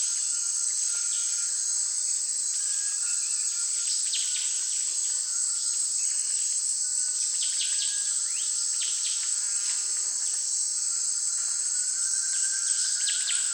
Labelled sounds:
Yellow-green Grosbeak (Caryothraustes canadensis)